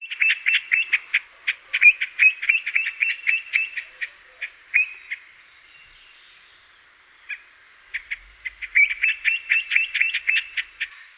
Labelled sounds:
Eastern Rock Nuthatch (Sitta tephronota)
- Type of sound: song
- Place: Nemrut Dagi, Turkey
- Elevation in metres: 950
- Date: 2007-05-29 07:00